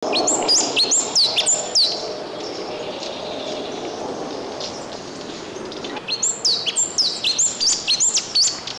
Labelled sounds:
Peruvian Sierra Finch (Phrygilus punensis)
- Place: Tambomachay - near Cusco city, Peru
- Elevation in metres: 3725
- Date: 2008-02-06 09:00